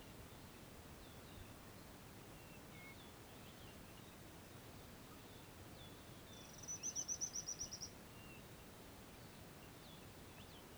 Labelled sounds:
White-browed Spinetail (Hellmayrea gularis)
- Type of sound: song